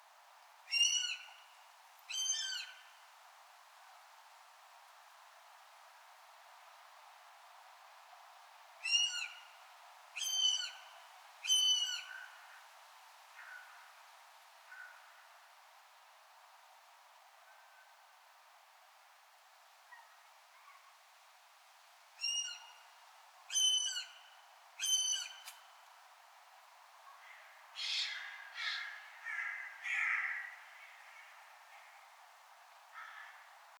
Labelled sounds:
Northern Goshawk (Accipiter gentilis)
- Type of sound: call
- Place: Spreewaldplatz (Berlin) (near Berlin), Berlin, Germany
- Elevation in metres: 40
- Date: 2017-09-29 16:30